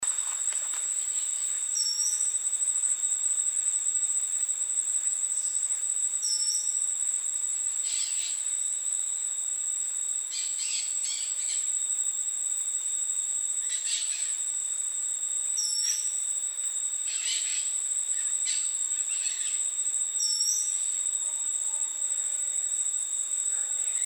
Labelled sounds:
Ochre-lored Flatbill (Tolmomyias flaviventris)
- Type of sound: call
- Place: RPPN Estação Veracel, Porto Seguro, Bahia, Brazil
- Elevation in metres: 90
- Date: 2013-01-29 17:30